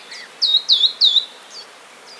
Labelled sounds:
Verdin (Auriparus flaviceps)
- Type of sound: song
- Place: Cherry Creek, Gila County, Arizona, United States
- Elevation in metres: 800
- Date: 2015-05-02 09:30